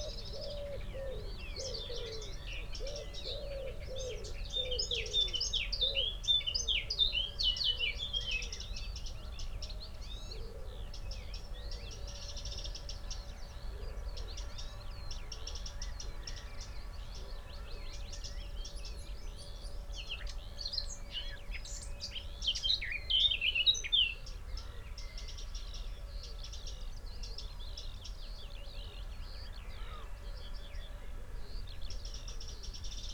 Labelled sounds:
Eurasian Blackcap (Sylvia atricapilla)
- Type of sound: song